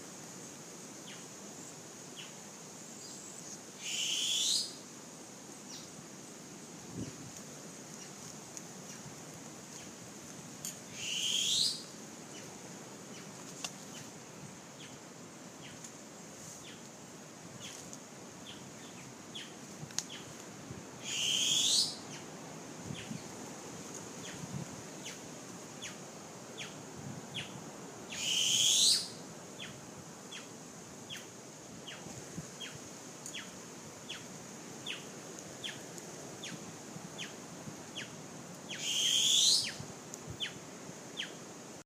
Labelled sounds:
Pacific Long-tailed Cuckoo (Urodynamis taitensis)
- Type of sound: call